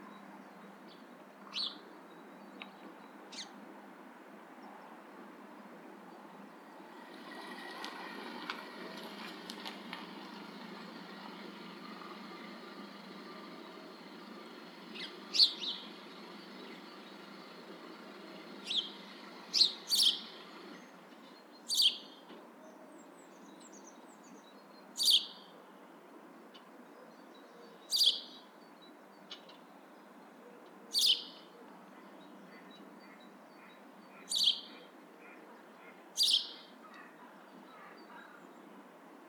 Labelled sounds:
House Sparrow (Passer domesticus)
- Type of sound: call